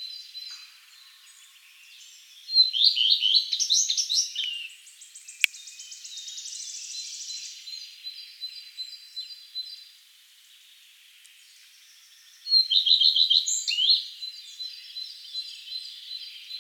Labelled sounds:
Common Redstart (Phoenicurus phoenicurus)
- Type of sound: song